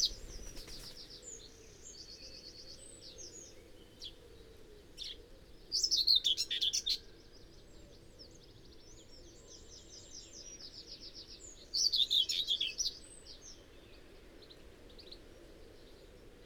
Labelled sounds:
Common Whitethroat (Curruca communis)
- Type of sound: song